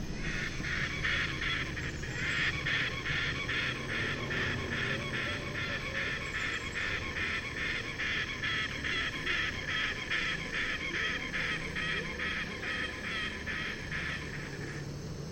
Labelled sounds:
Pesquet's Parrot (Psittrichas fulgidus)
- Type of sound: call
- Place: Menyambouw, Pegunungan Arfak, Papua Barat, Indonesia
- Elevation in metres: 800
- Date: 2017-09-11 07:30